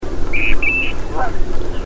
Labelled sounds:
Western Grebe (Aechmophorus occidentalis)
- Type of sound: call
- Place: Quill Lakes, Road 640, SK, Canada
- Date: 2013-05-16 15:03